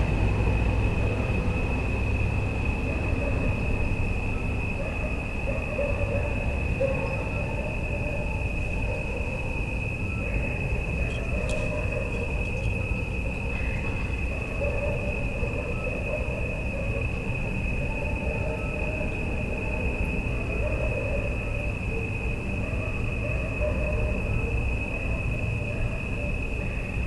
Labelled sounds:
Eurasian Scops Owl (Otus scops)
- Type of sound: song